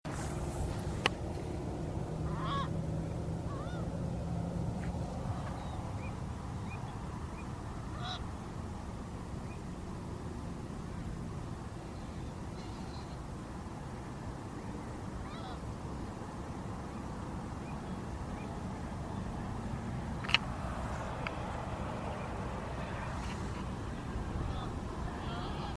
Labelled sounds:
Audouin's Gull (Ichthyaetus audouinii)
- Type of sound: call
- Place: Ludo (Quinta do Lago near Almancil), Loulé, Faro, Portugal
- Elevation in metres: 0
- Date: 2019-08-20 18:28